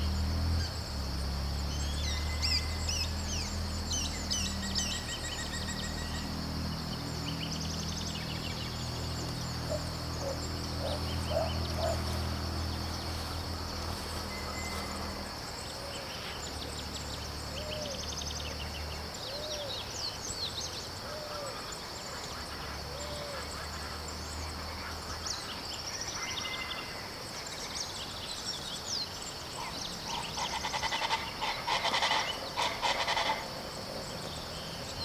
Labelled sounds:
Colombian Chachalaca (Ortalis columbiana)
- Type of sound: song